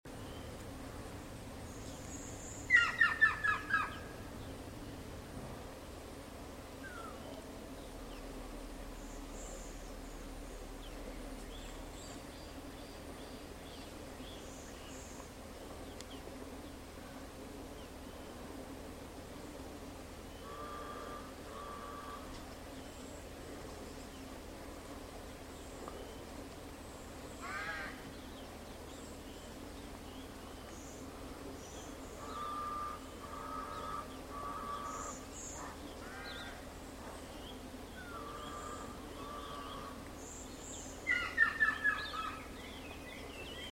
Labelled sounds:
Giant Coua (Coua gigas)
- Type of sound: call
- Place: Berenty Reserve, Toliara Prov., Madagascar
- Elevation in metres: 160
- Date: 2014-11-16 07:30